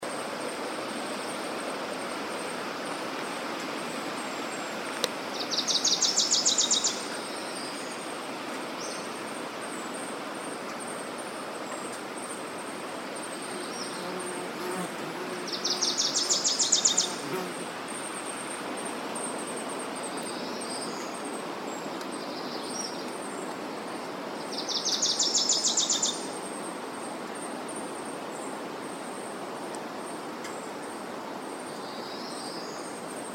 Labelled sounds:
Wilson's Warbler (Cardellina pusilla)
- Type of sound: song
- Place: Amanda Park, Grays Harbor County, Washington, United States
- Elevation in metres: 100
- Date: 2018-06-06 12:30